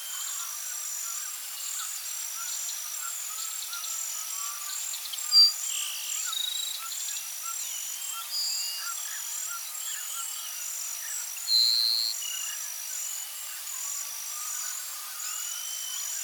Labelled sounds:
Grassland Sparrow (Ammodramus humeralis)
- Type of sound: song